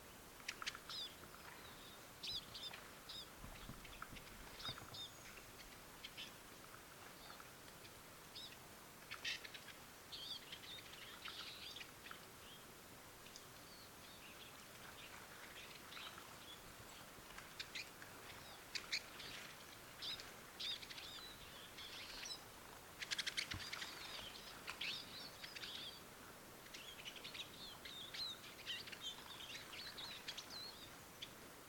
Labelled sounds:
Eurasian Siskin (Spinus spinus)
- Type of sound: call, subsong
- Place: Biebrza NP, Gmina Goniądz, Powiat moniecki, podlaskie, Poland
- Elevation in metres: 110
- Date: 2020-01-16 13:15
- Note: flock on alder